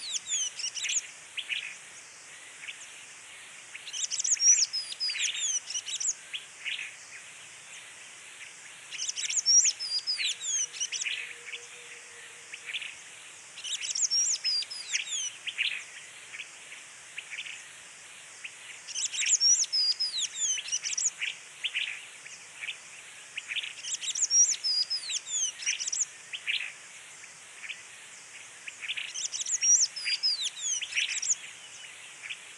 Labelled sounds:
Golden-chevroned Tanager (Thraupis ornata)
- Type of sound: dawn song